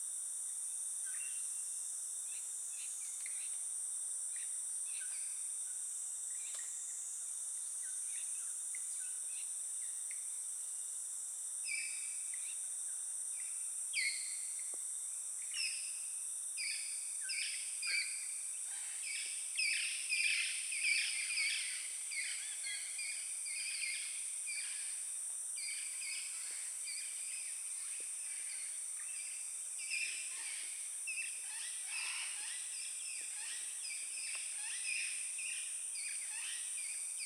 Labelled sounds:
Alexandrine Parakeet (Psittacula eupatria)